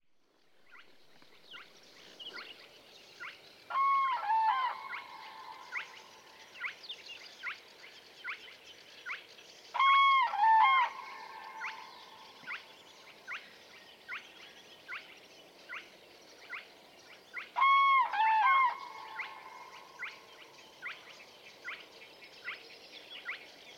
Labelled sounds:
Common Crane (Grus grus)
- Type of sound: dawn song, duet
- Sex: female, male
- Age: adult
- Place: Angarnsjöängen, Vallentuna Municipality, Stockholms län, Sweden
- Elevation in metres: 10
- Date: 2022-05-20 02:30
- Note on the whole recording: Pair calling at first light on freshwater wetland